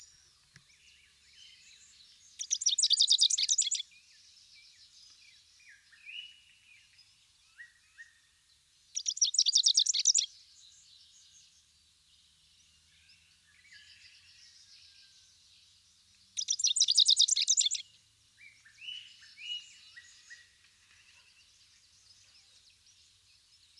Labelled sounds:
Rufous-crowned Sparrow (Aimophila ruficeps)
- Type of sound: song
- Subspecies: australis
- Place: San Pablo Etla, San Pablo Etla, Oaxaca, Mexico
- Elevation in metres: 1700
- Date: 2023-06-28 06:26